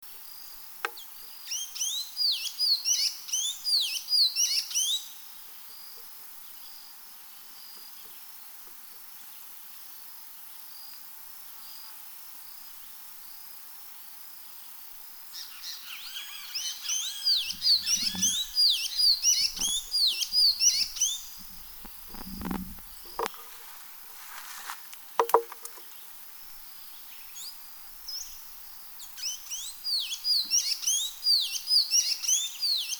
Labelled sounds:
Sayaca Tanager (Thraupis sayaca)
- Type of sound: song
- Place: Porto Seguro, Bahia, Brazil
- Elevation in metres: 80
- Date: 2015-08-26 07:00
- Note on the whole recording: FCF01496 - Fonoteca Casa da Floresta